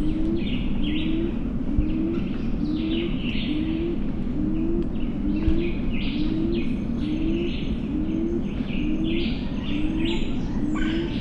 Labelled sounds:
White-fronted Quail-Dove (Geotrygon leucometopia)
- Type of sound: call